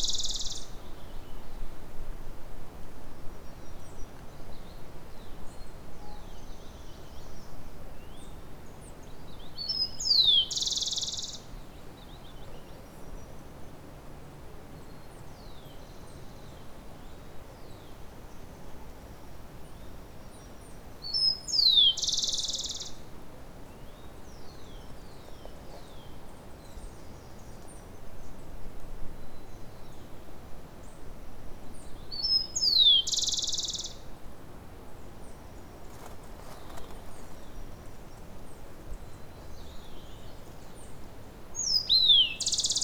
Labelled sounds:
Rufous-collared Sparrow (Zonotrichia capensis)
- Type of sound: song